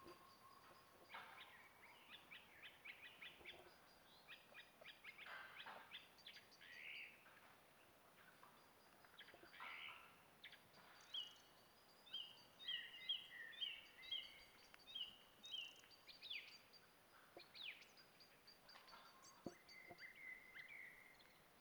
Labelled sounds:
Song Thrush (Turdus philomelos)
- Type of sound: song